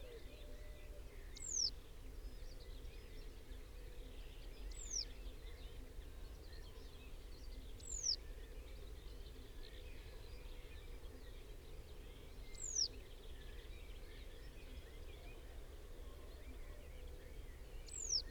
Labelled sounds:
Western Yellow Wagtail (Motacilla flava)